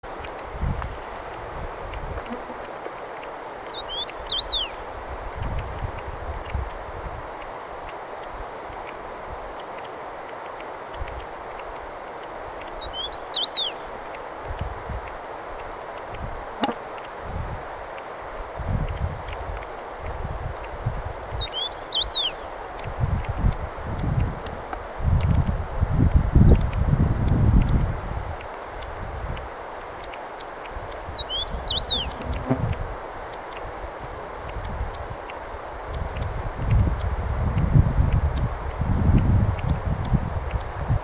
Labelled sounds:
Common Rosefinch (Carpodacus erythrinus)
- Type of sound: song
- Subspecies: grebnitskii
- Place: Momskiy Natsional'nyy Ulus, Sakha Republic, Russian Federation
- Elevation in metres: 1200
- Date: 2021-07-04 10:00